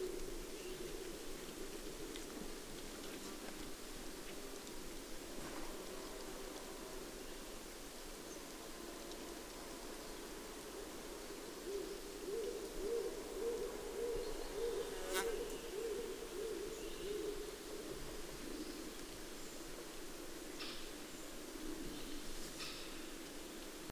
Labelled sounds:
Stock Dove (Columba oenas)
- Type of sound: song